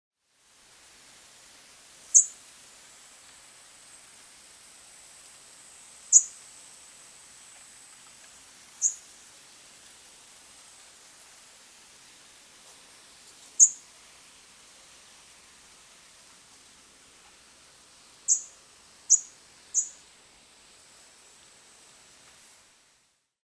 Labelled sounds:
American Redstart (Setophaga ruticilla)
- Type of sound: call, flight call
- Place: River Lakes Conservation Area near Viera, Brevard Co, Florida, United States
- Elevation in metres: 0
- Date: 2018-10-08 08:29
- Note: last two calls in flight